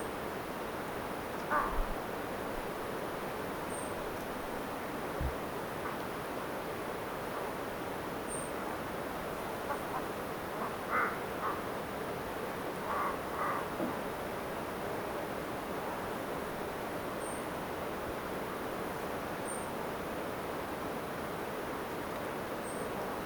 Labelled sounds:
Large-billed Crow (Corvus macrorhynchos)
- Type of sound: call